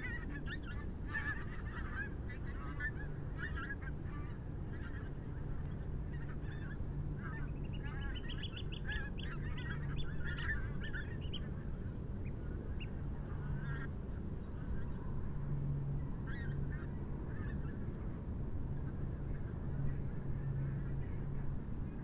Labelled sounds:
Pink-footed Goose (Anser brachyrhynchus)